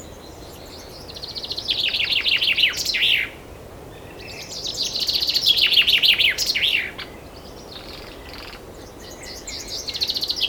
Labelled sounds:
Common Chaffinch (Fringilla coelebs)
- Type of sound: song